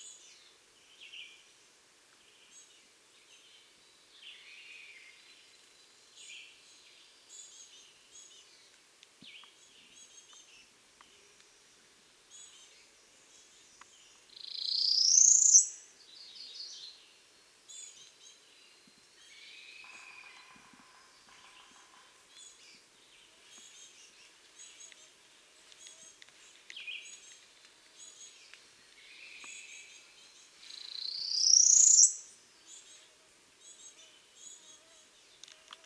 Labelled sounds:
Northern Parula (Setophaga americana)
- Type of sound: song